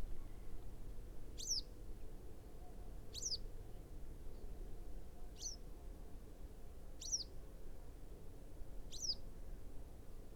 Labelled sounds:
Western Yellow Wagtail (Motacilla flava)